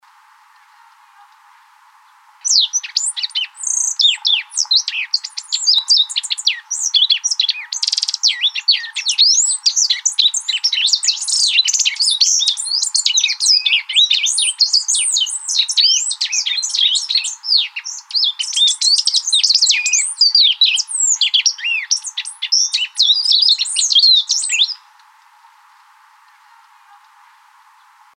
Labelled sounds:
Pale-naped Brushfinch (Atlapetes pallidinucha)
- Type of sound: song
- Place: Bogotá, Cerro de Monserrate, Colombia
- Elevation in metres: 3200
- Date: 2021-12-24 07:00